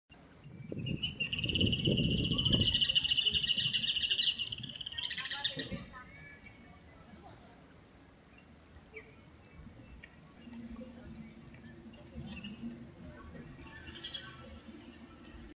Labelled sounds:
Ruddy Turnstone (Arenaria interpres)
- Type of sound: alarm call
- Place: Icoaraci, Belém, Pará, Brazil
- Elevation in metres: 0
- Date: 2013-05-03 15:00